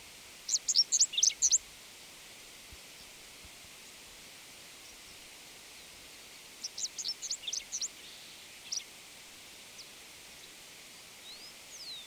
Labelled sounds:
Correndera Pipit (Anthus correndera)
- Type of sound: song